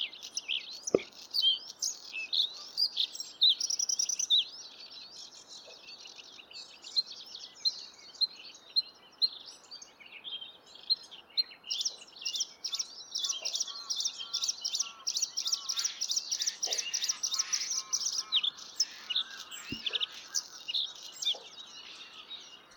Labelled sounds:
Bluethroat (Luscinia svecica)
- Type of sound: song